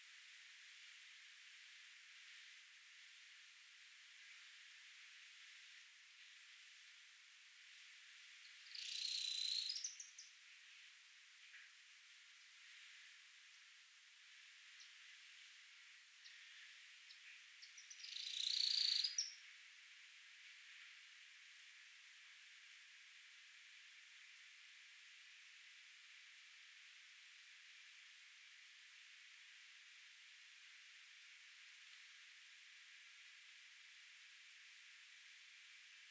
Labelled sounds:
Cream-winged Cinclodes (Cinclodes albiventris)
- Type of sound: call